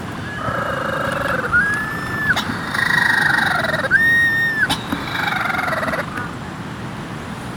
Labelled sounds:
Tropical Shearwater (Puffinus bailloni)
- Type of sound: dawn song
- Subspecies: nicolae
- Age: adult
- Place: Cousin Island Special Reserve, Seychelles
- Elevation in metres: 20
- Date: 2022-03-14 19:30